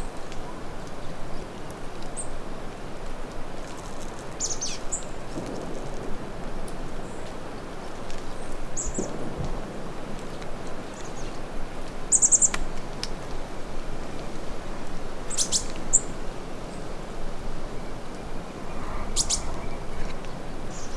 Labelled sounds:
Chestnut-backed Chickadee (Poecile rufescens)
- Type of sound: Recorded on a Marantz PMD661 recorder using a Sennheiser ME66 microphone. playback-used:no